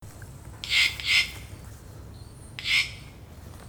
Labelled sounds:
Inca Jay (Cyanocorax yncas)
- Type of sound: call
- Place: Reserva La Montaña Aula Manzanillo, Colombia
- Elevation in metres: 2100
- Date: 2017-10-30 08:00